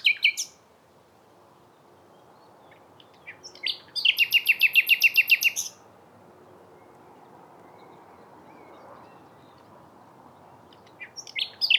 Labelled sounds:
Common Nightingale (Luscinia megarhynchos)
- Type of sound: song